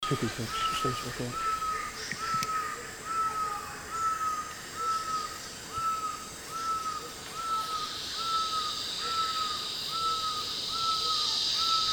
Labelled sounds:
Olive Long-tailed Cuckoo (Cercococcyx olivinus)
- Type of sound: song
- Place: Abrafo Forest, Ghana
- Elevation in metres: 170
- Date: 2015-12-02 17:00